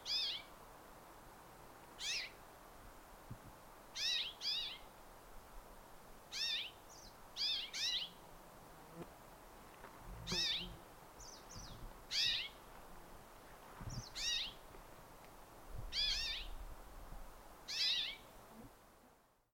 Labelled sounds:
Common Rosefinch (Carpodacus erythrinus)
- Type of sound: call